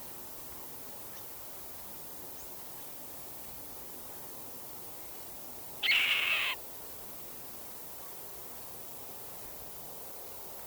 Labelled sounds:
Common Starling (Sturnus vulgaris)